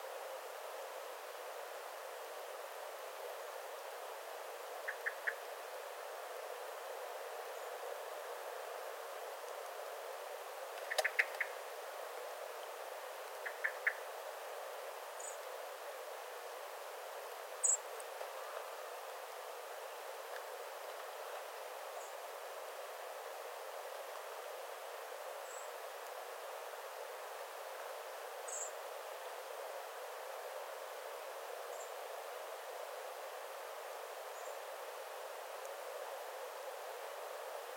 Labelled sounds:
Common Blackbird (Turdus merula)